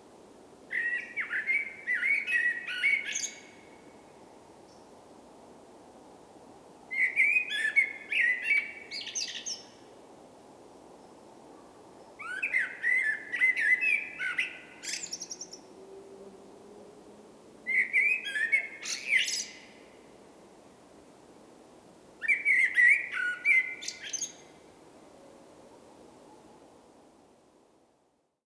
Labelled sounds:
Common Blackbird (Turdus merula)
- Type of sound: song